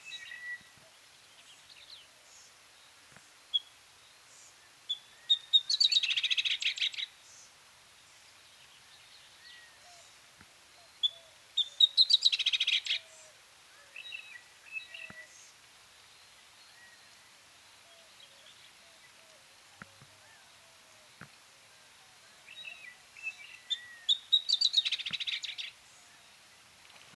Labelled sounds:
Abert's Towhee (Melozone aberti)
- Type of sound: song